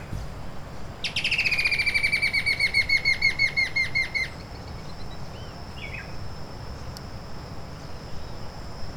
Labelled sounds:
Straight-billed Woodcreeper (Dendroplex picus)
- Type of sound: song
- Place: Falls of the Madiera, Pando/Beni, BO, Bolivia
- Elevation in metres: 150
- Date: 2005-10-27 08:24
- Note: track T280. Habitat: Island. Weather: Hot, humid. Perch height: 3m. Distance to observer: 15m. Id-ed by: Voice+sight. Sex of main vocalizer: ?. Number vocalizing: 1